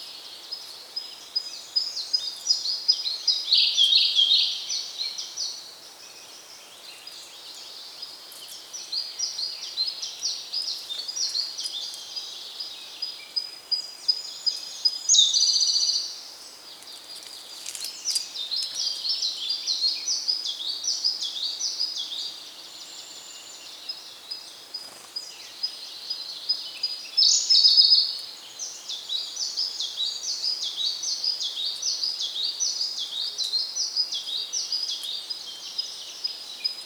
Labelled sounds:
Common Chiffchaff (Phylloscopus collybita)
- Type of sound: song